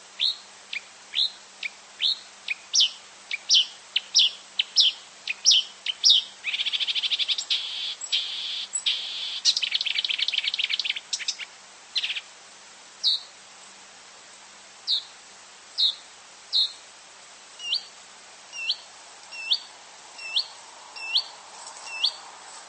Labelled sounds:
Marsh Warbler (Acrocephalus palustris)
- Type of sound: song